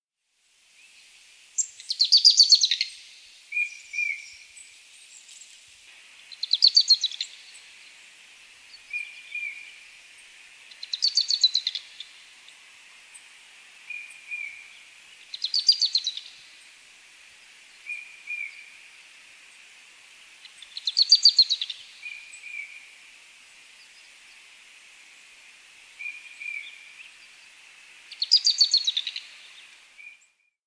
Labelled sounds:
Marcapata Spinetail (Cranioleuca marcapatae)
- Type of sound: song
- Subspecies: marcapatae
- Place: Abra Malaga area, Cuzco, Peru
- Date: 2009-08-01 09:00
- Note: ID certainty 100%. (Archiv. tape 547 side A track 125 seq. A)